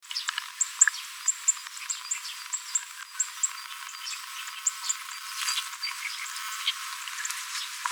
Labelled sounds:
Zitting Cisticola (Cisticola juncidis)
- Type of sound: song
- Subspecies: tinnabulans
- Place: Dongtan Nature Reserve, Chongming Island, Jiangsu Province, China
- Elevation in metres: 0
- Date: 2012-06-10 11:30